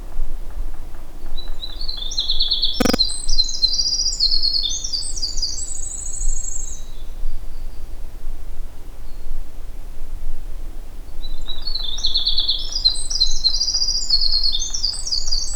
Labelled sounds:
Winter Wren (Troglodytes hiemalis)
- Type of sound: song